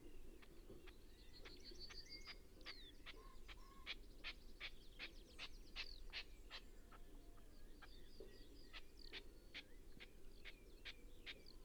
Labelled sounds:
Red-legged Partridge (Alectoris rufa)
- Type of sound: call
- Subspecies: rufa
- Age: adult
- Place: Ryedale District (near Helperthorpe), North Yorkshire, England, United Kingdom
- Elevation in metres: 80
- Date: 2023-05-29 06:17
- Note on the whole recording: Red-legged partridge call ... not edited ... background noise